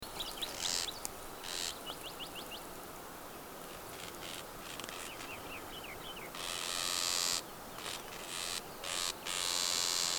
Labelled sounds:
Chinese Bush Warbler (Locustella tacsanowskia)
- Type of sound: song
- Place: Mungunmorit, Töv (not exact location), Mongolia
- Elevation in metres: 1600
- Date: 2017-06-08 04:18